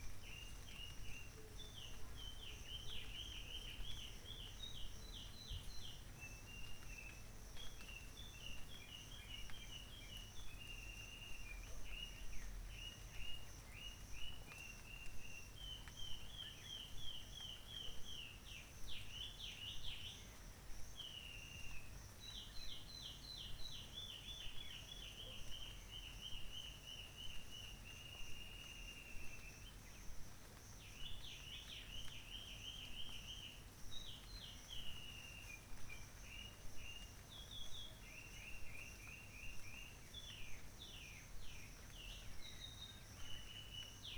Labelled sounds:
Bearded Scrub Robin (Cercotrichas quadrivirgata)
- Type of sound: song